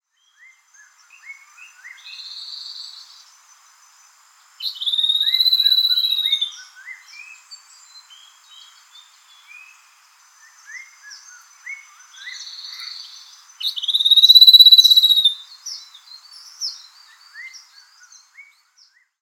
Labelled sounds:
Grey-throated Babbler (Stachyris nigriceps)
- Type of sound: song
- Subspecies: davisoni
- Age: adult
- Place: Gohtong Jaya, Pahang, Malaysia
- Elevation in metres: 950
- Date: 2023-08-17 08:30